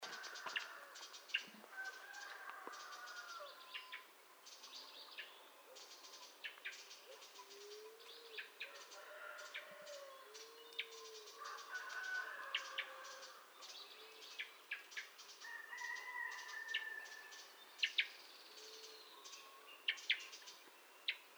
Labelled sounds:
Hermit Thrush (Catharus guttatus)
- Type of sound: call
- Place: Rancho Santa Barbara, Sonora, Mexico
- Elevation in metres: 1300
- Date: 2016-03-23 06:05